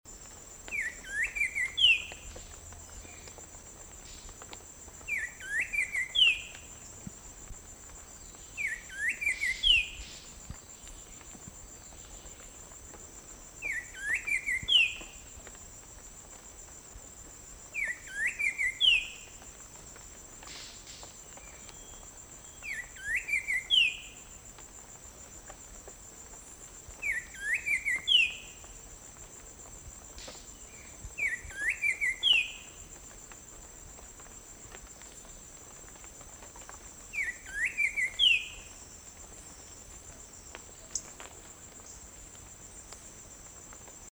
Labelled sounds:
Slate-colored Grosbeak (Saltator grossus)
- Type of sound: flight call, song
- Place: 30km SE San Lorenzo, Esmeraldas, Ecuador
- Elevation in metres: 120
- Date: 1997-07-26 07:00
- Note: From about 15-20m up at edge of clearing. First perched, then in flight. Natural